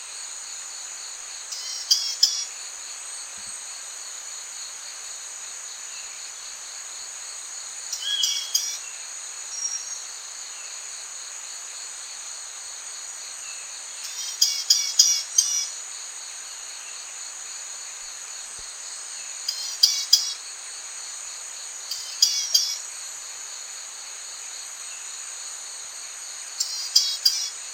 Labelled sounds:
Rufous-tailed Tailorbird (Orthotomus sericeus)
- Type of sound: call
- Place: Lochut, Waeng District, Narathiwat, Thailand
- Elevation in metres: 110
- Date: 2022-06-25 08:30